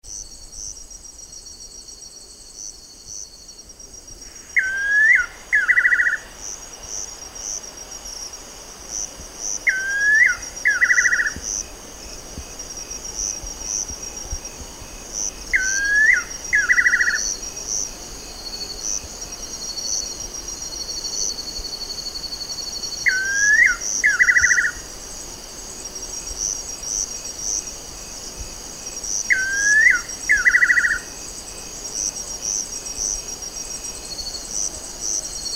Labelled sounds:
Black-shouldered Nightjar (Caprimulgus nigriscapularis)
- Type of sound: song
- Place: Hans Botel Cottage, Kakum, Ghana
- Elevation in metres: 100
- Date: 2010-03-05
- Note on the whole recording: Two birds heard but only one recorded singing behind Hans Botel Cottage. When I first recorded this it was under recorded in Ghana, no pun intended, as they were not shown on the range maps in 3 different books. That's changed now with the new Borrow book of Birds of Ghana. I used playback until the bird responded and began singing then I didn't use it after that